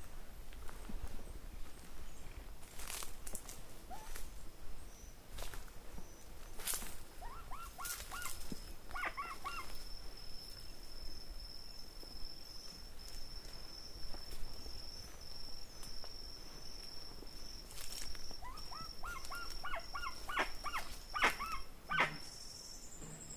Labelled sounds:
Yungas Guan (Penelope bridgesi)
- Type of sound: song